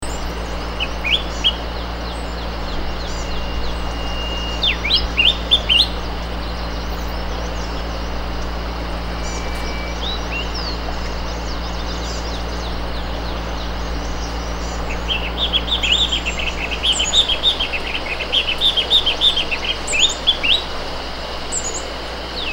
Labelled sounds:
Collared Finchbill (Spizixos semitorques)
- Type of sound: song
- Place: Foping Nature Reserve, Qinling Mountains, Shaanxi, China
- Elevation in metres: 1500
- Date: 2012-05-20 08:00